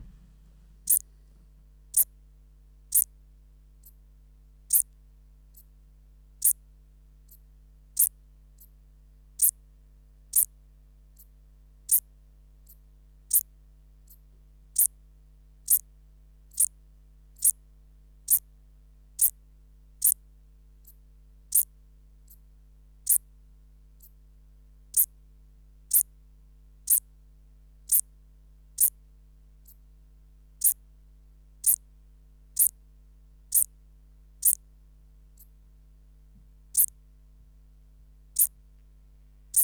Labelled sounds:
Uvarov's Marbled Bush-cricket (Eupholidoptera uvarovi)
- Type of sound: calling song
- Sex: male
- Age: adult
- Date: 2005-06-15 15:15
- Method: studio recording
- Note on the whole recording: original filename: EUUV0515.wav